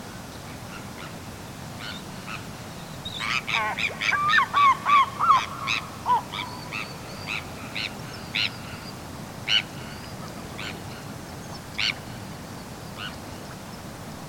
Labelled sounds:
Sandwich Tern (Thalasseus sandvicensis)
- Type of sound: nocturnal flight call
- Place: Ireland (near Ballyvoge), Cork, County Cork, Ireland
- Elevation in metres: 50
- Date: 2021-07-26 03:00